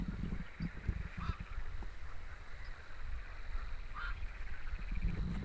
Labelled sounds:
Black-crowned Night Heron (Nycticorax nycticorax)
- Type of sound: call
- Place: Ostvorpommern (near Murchin), Mecklenburg-Vorpommern, Germany
- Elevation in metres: 0
- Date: 2020-06-29 22:30